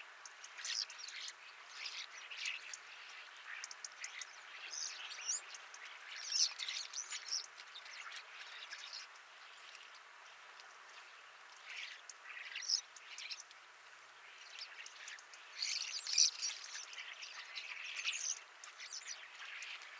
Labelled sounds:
Common Starling (Sturnus vulgaris)